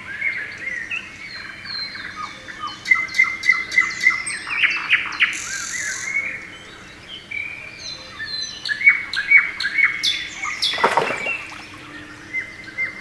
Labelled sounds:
Thrush Nightingale (Luscinia luscinia)
- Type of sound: song